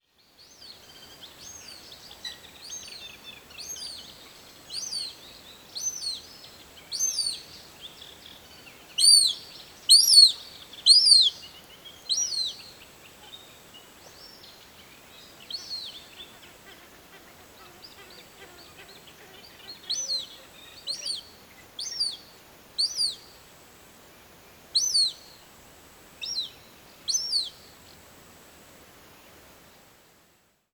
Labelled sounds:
Western Marsh Harrier (Circus aeruginosus)
- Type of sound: flight call
- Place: Marjal dels Moros (Sagunt), Valencia, Comunidad Valenciana, Spain
- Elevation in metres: 0
- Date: 2020-06-30 10:31